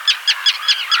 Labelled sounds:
Common Tern (Sterna hirundo)
- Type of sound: call, flight call
- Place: Vic-la-Gardiole, Hérault, Occitanie, France
- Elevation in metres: 0
- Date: 2017-04-22 08:00